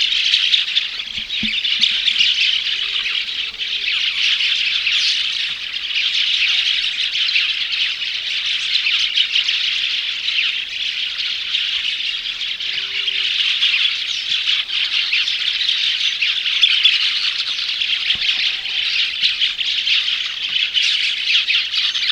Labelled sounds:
South African Cliff Swallow (Petrochelidon spilodera)
- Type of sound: call